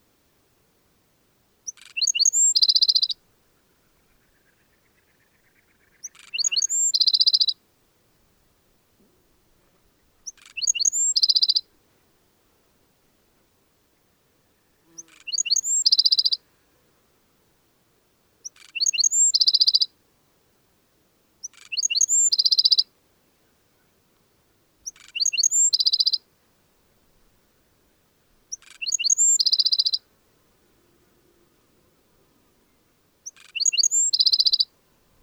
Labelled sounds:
Black-throated Sparrow (Amphispiza bilineata)